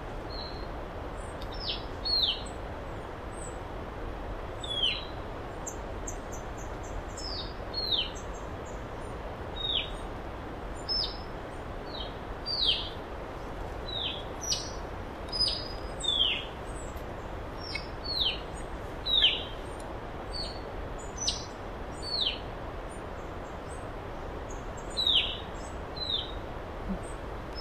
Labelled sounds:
White-capped Tanager (Sericossypha albocristata)